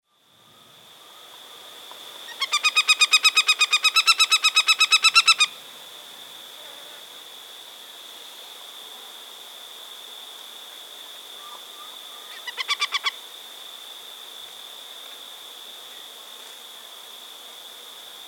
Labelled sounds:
Aplomado Falcon (Falco femoralis)
- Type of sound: song
- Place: Bolivia Estancia Caparu-Lagunitas, Santa Cruz, Bolivia
- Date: 2005-10-14